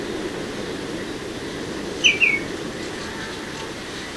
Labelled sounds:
Common Greenshank (Tringa nebularia)
- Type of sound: flight call
- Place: Hjälstaviken, Husby-Sjutolft, Uppland, Sweden
- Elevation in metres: 0
- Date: 2023-06-05 20:55